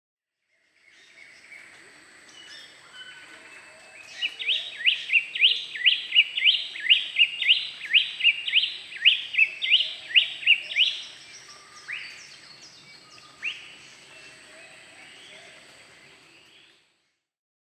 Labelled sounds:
Macleay's Honeyeater (Xanthotis macleayanus)
- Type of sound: song
- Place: Julatten, Mareeba Shire, Queensland, Australia
- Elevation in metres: 460
- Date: 2020-01-14 08:30